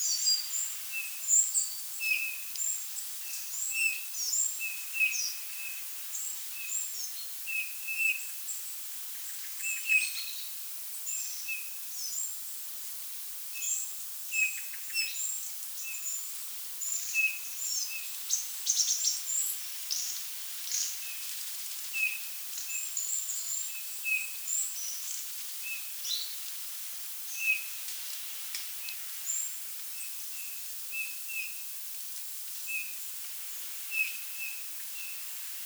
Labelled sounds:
Eurasian Bullfinch (Pyrrhula pyrrhula)